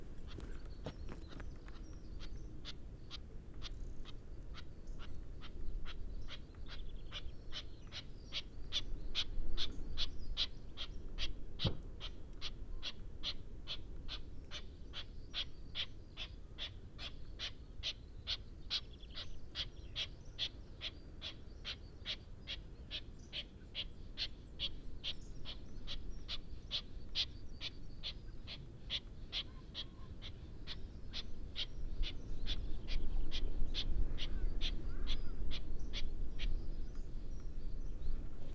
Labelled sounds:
Red-legged Partridge (Alectoris rufa)
- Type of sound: call
- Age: adult
- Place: Ryedale District, (near Helperthorpe), North Yorkshire, England, United Kingdom
- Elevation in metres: 80
- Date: 2021-03-14 08:36
- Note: Red-legged partridge territorial call ... dpa 4060s in parabolic to MixPre3 ... not edited ... background noise